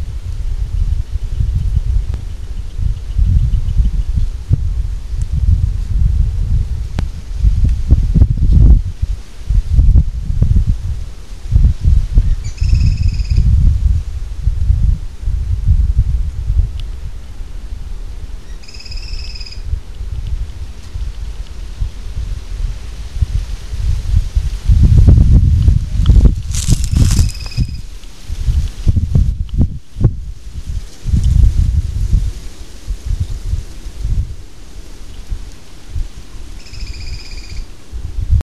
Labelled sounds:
Black-throated Tody-Tyrant (Hemitriccus granadensis)
- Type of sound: call